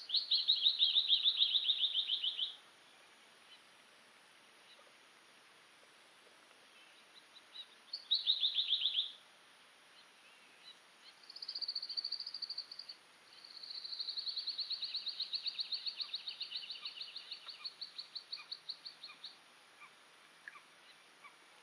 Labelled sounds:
Western Rock Nuthatch (Sitta neumayer)